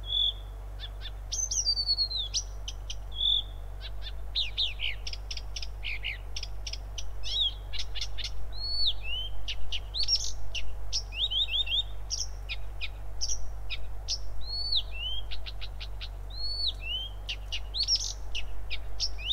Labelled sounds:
Blyth's Reed Warbler (Acrocephalus dumetorum)